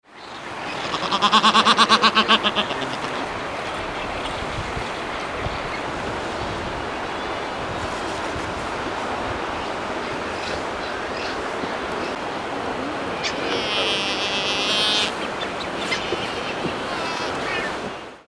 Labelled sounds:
Black-browed Albatross (Thalassarche melanophris)
- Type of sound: song
- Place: New Island, Islas Malvinas-Falklands Islands, United Kingdom
- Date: 2000-11-25